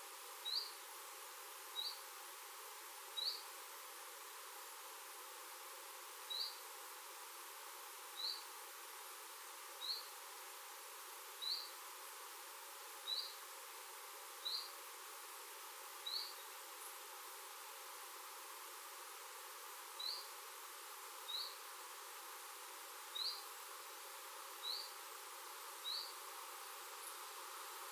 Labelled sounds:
Common Chiffchaff (Phylloscopus collybita)
- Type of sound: call